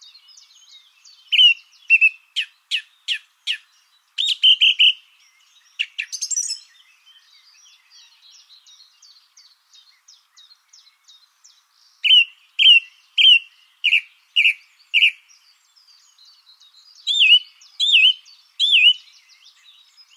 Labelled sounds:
Song Thrush (Turdus philomelos)
- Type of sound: song